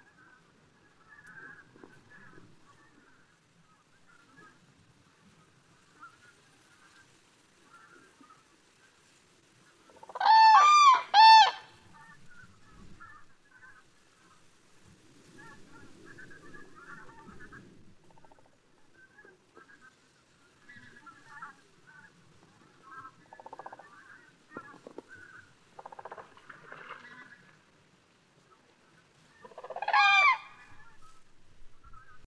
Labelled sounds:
Common Crane (Grus grus)